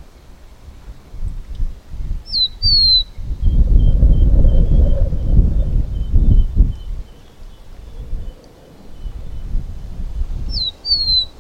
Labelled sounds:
Rufous-naped Lark (Mirafra africana)
- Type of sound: call